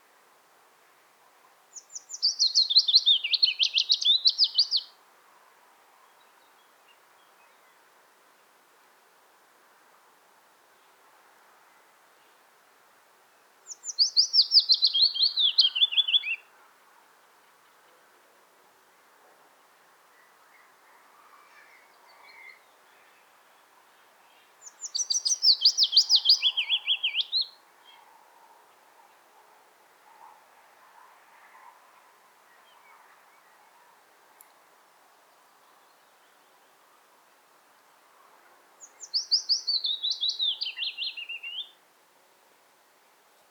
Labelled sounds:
Willow Warbler (Phylloscopus trochilus)
- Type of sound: song